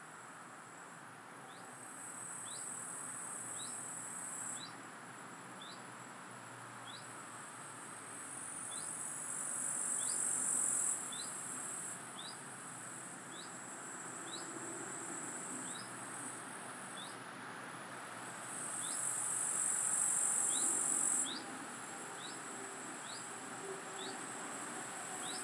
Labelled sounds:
Common Chiffchaff (Phylloscopus collybita)
- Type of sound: call